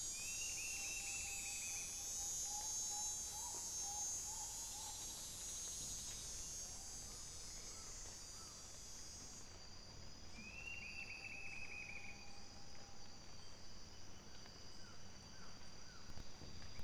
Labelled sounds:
Curve-billed Scythebill (Campylorhamphus procurvoides)
- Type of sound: song